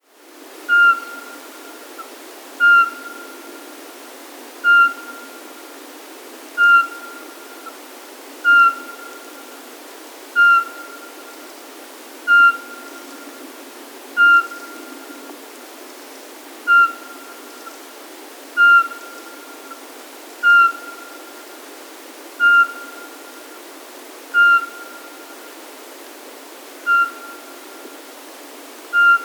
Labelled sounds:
Eurasian Pygmy Owl (Glaucidium passerinum)
- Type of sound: song
- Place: Gmina Suszec, pszczyński, śląskie, Poland
- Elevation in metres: 260
- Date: 2019-03-02 15:30
- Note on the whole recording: Coniferous patch of mixed forest, high pass filter 250 Hz. ZOOM H1